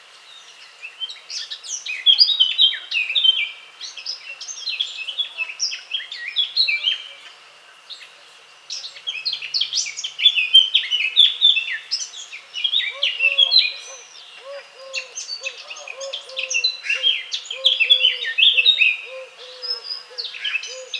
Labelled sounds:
Eurasian Blackcap (Sylvia atricapilla)
- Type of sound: song
- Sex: male
- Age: adult
- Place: Montpellier, Hérault, Occitanie, France
- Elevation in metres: 40
- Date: 2023-06-18 08:16